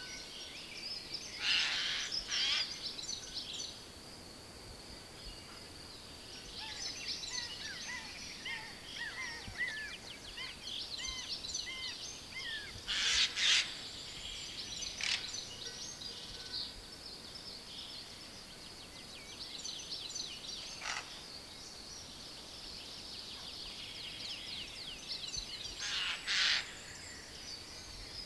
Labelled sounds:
Eurasian Jay (Garrulus glandarius)
- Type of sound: call